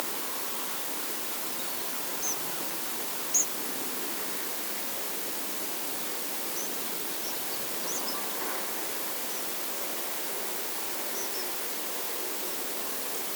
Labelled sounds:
Tree Pipit (Anthus trivialis)
- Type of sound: flight call
- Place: Great Britain (near North Queensferry), Fife, Scotland, United Kingdom
- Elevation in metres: 60
- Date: 2022-08-23 07:45